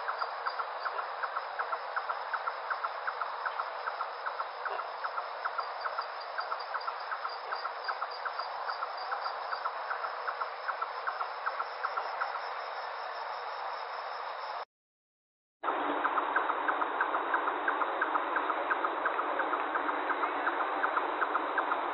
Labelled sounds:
Red-necked Nightjar (Caprimulgus ruficollis)
- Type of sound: song